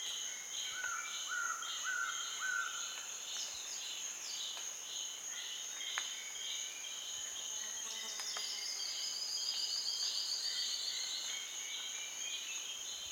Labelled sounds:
Grey Elaenia (Myiopagis caniceps)
- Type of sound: song